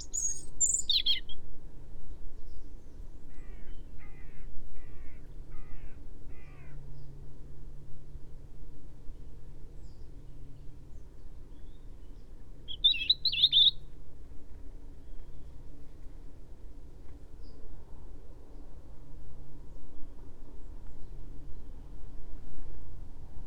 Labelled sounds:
European Robin (Erithacus rubecula)
- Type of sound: song